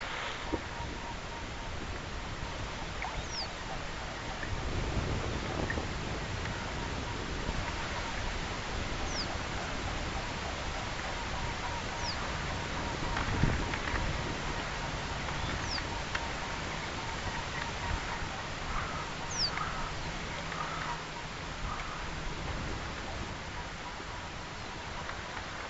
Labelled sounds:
Mute Swan (Cygnus olor)
- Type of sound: wingbeats
- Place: Dolgaja rechka, Russian Federation
- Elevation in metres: 120
- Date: 2012-09-30